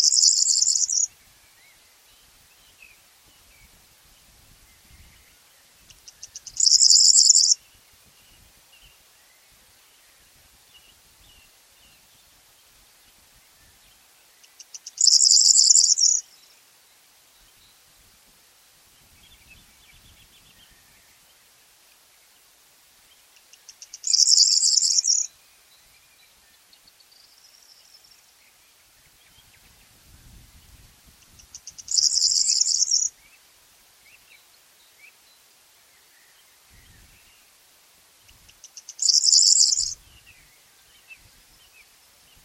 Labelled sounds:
Corn Bunting (Emberiza calandra)
- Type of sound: song